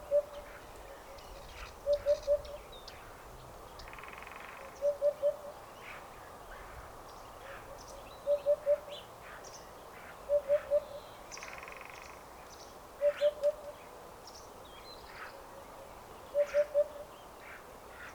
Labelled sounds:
Eurasian Hoopoe (Upupa epops)
- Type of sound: song